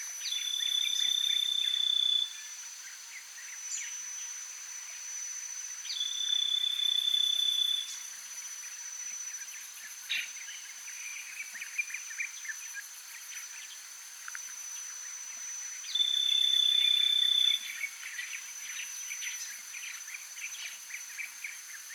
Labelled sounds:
Chestnut-throated Apalis (Apalis porphyrolaema)
- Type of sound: song